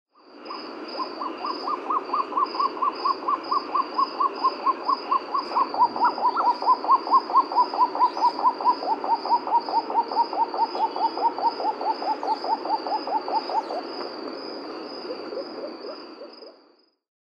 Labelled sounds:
Freckled Nightjar (Caprimulgus tristigma)
- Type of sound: song
- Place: Negash lodge, Ethiopia
- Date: 2015-12-21 5:30